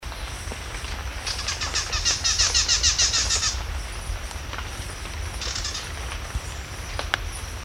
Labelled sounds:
Shade Bush Warbler (Horornis parens)
- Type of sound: alarm call
- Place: Baranaigasi Ridge, Makira, Solomon Islands
- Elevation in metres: 900
- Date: 2006-11-30 09:20
- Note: Tape ref. A 239